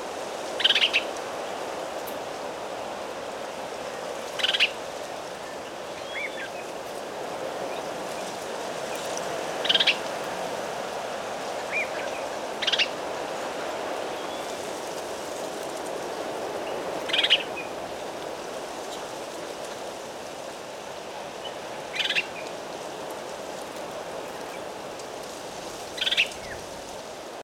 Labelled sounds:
Southern Grey-headed Sparrow (Passer diffusus)
- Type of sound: call